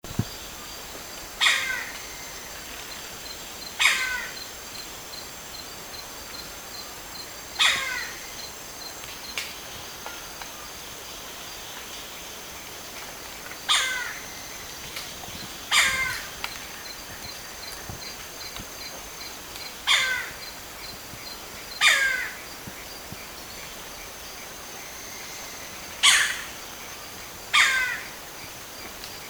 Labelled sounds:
Red-necked Woodpecker (Campephilus rubricollis)
- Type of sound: call
- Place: Cristalino Jungle Lodge-Francisco Trail, Alta Floresta, State of Mato Grosso, Brazil
- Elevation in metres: 260
- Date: 2018-11-07 08:00
- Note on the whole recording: about 50ft away in mid-story of terra firme